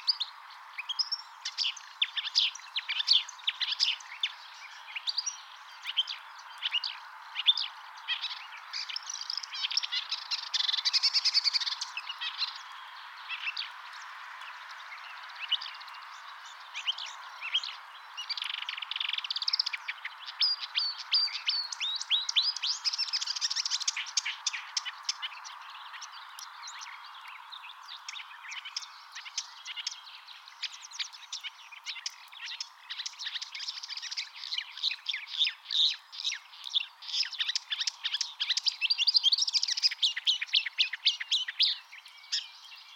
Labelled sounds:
Marsh Warbler (Acrocephalus palustris)
- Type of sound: song